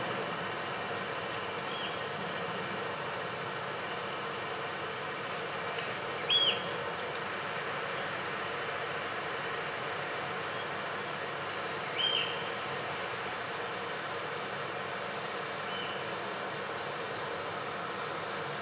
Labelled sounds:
Eurasian Oystercatcher (Haematopus ostralegus)
- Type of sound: nocturnal flight call
- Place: Montpellier, Hérault, Occitanie, France
- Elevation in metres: 40
- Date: 2023-05-24 01:05